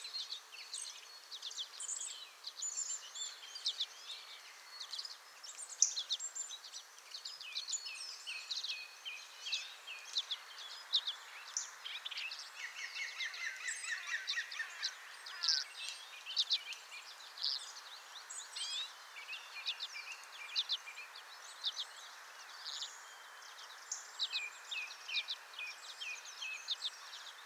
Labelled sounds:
Lesser Redpoll (Acanthis cabaret)
- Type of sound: flight call
- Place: Arbonne-la-Forêt, Seine-et-Marne, Île-de-France, France
- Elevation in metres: 80
- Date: 2021-01-31 08:00